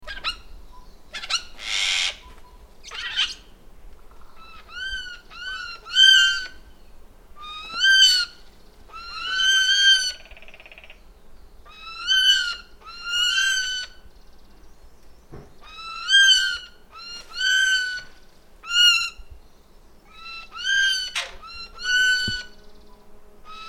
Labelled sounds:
Eurasian Jay (Garrulus glandarius)
- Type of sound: call, imitation
- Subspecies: bispecularis
- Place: kilburry, India
- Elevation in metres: 1850
- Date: 2016-03-16 07:30